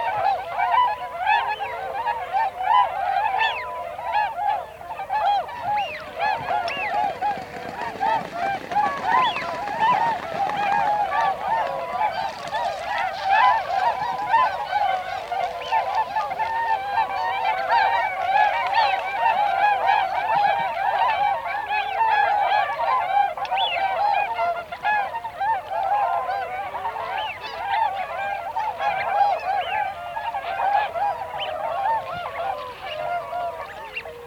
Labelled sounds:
Tundra Swan (Cygnus columbianus)